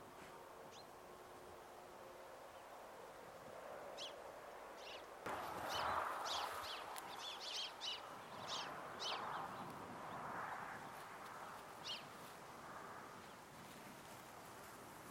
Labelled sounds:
Spanish Sparrow (Passer hispaniolensis)
- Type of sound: call